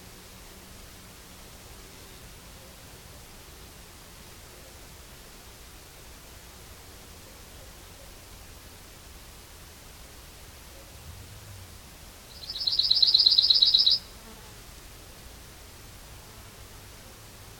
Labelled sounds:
Cirl Bunting (Emberiza cirlus)
- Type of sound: song